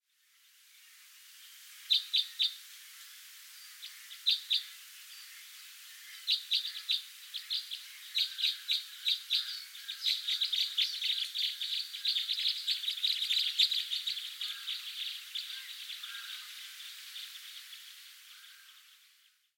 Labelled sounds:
Red Crossbill (Loxia curvirostra)
- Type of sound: call
- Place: Ässon, Örebro County, Sweden
- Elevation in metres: 30
- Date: 2013-08-16 08:00
- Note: Calls from perched Birds then taking flight Same flock as XC148545